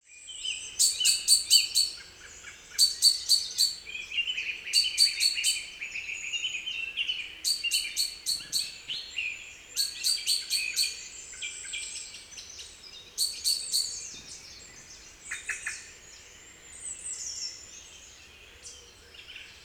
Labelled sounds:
Common Blackbird (Turdus merula)
- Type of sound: alarm call, call
- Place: Nébias, Aude, Occitanie, France
- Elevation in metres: 700
- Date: 2021-05-16 07:20
- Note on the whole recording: dc-r302 + em272 xlr clippy stereo